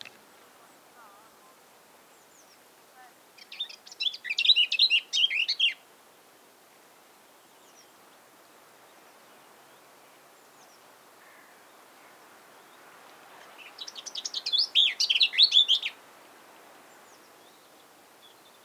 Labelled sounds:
Lesser Whitethroat (Curruca curruca)
- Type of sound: song
- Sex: male
- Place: Great Britain, Cornwall, England, United Kingdom
- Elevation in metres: 110
- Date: 2020-05-09 15:32